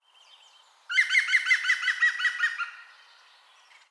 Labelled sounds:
European Green Woodpecker (Picus viridis)
- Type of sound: song
- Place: Frankfurt Airport (near Rüsselsheim am Main), Darmstadt, Hessen, Germany
- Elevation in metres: 100
- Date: 2021-03-07 08:30